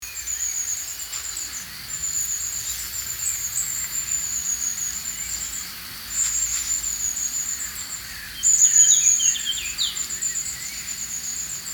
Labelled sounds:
Long-tailed Tit (Aegithalos caudatus)
- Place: Châtillon-la-Palud, Ain, Auvergne-Rhône-Alpes, France
- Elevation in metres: 260
- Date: 2020-06-11 19:00